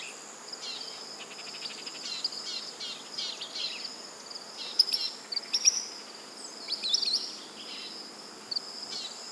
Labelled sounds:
Solitary Sandpiper (Tringa solitaria)
- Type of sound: call
- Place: Pintail Slough, Havasu NWR, Mohave County, Arizona, United States
- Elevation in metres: 140
- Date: 2014-07-29 08:05
- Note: High pass filter ran and amplified. Along a marshy canal with cottonwoods and mesquite planted on the edges otherwise surrounded by ag fields. Taken from XC288432 which is a recording of the Bell's Vireo in this recording